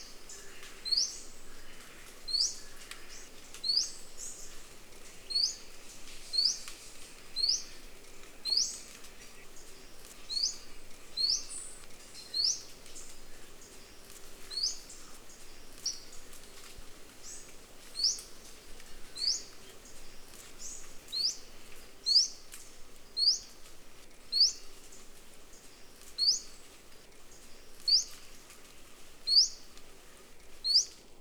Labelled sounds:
Salvadori's Antwren (Myrmotherula minor)
- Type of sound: song